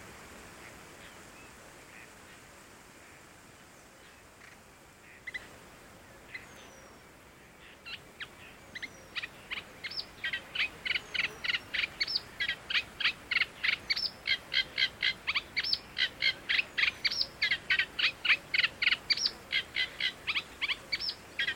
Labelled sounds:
Eurasian Reed Warbler (Acrocephalus scirpaceus)
- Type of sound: song